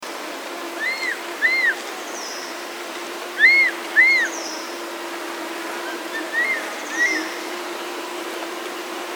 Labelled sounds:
Crested Serpent Eagle (Spilornis cheela)
- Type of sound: flight call, song
- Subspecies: cheela
- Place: Mishmi Hills, nr Tawarigaon (1), Arunachal Pradesh, India
- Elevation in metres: 900
- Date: 2013-04-13 10:30